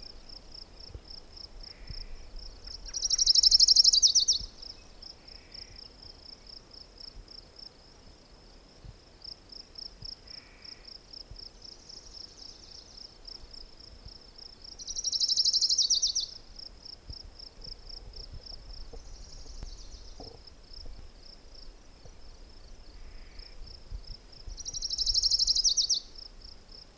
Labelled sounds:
Orange-crowned Warbler (Leiothlypis celata)
- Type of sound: song